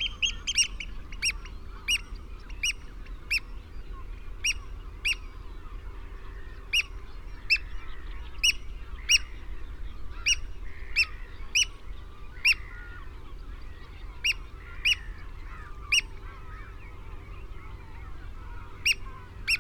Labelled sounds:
Eurasian Oystercatcher (Haematopus ostralegus)